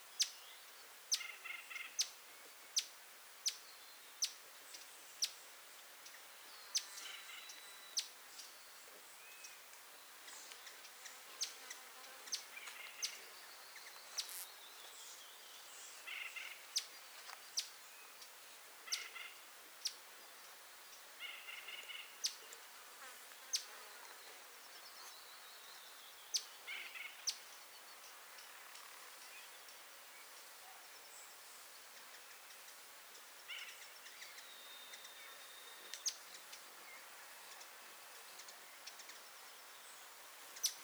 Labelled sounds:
Plain-capped Starthroat (Heliomaster constantii)
- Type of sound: call